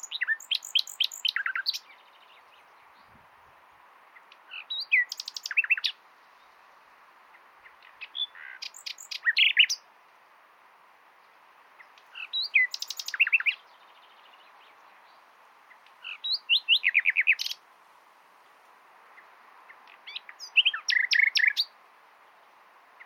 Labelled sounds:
Common Nightingale (Luscinia megarhynchos)
- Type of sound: song